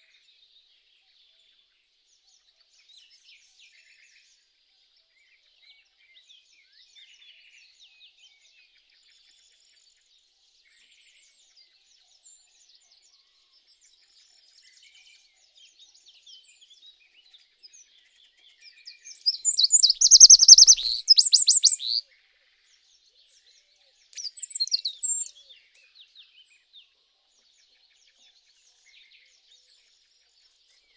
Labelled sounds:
Common Blackbird (Turdus merula)